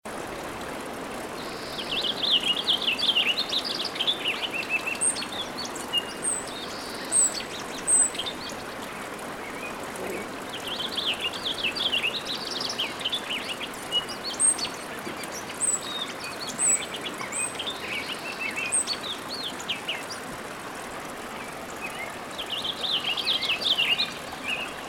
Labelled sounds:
Cassin's Finch (Haemorhous cassinii)
- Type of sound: song
- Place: Henness Pass Rd, Sierra County, California, United States
- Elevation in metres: 1700
- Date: 2019-05-23 09:29
- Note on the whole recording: Note the Western Tanager call imitations incorporated in the song